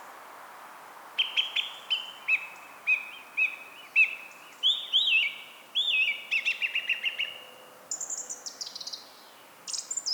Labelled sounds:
Song Thrush (Turdus philomelos)
- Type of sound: song